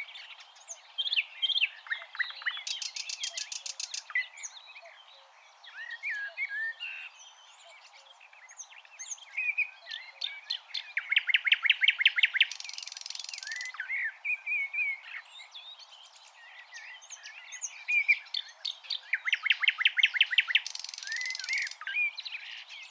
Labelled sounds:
Thrush Nightingale (Luscinia luscinia)
- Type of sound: song